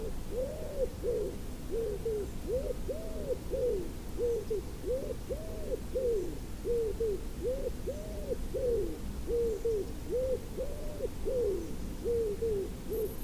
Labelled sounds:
Common Wood Pigeon (Columba palumbus)
- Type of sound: call
- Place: Bourtange, Markegenotenweg (near Bourtange), Westerwolde, Groningen, Netherlands
- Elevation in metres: 0
- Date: 2022-08-02 06:33